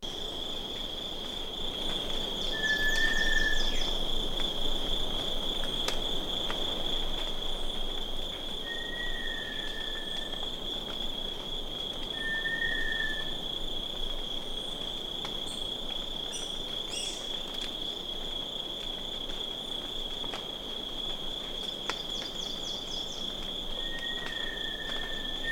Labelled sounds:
Little Tinamou (Crypturellus soui)
- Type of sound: song
- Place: Inspección de Policía Virolín Cuchilla de la Vieja (Costilla del Fara), Virolín, Charalá, Santander, Colombia
- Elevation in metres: 1750